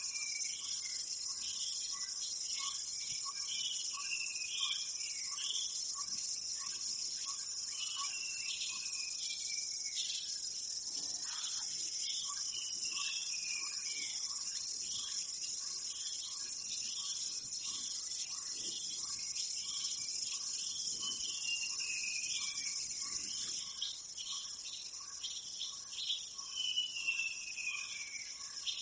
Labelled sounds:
Rufous-crowned Babbler (Malacopteron magnum)